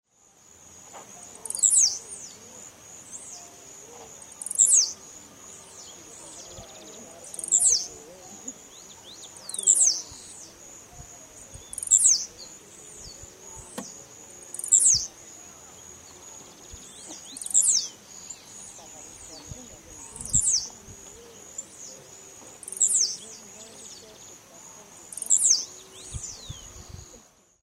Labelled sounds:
Blue-black Grassquit (Volatinia jacarina)
- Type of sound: song
- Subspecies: colombianus
- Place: Pereira, Risaralda, Colombia
- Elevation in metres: 1700
- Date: 2021-02-03 07:00